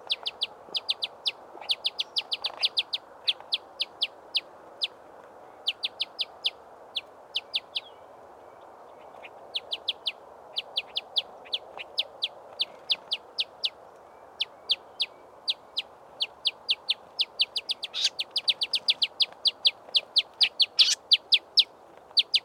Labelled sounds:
Greater Double-collared Sunbird (Cinnyris afer)
- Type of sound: song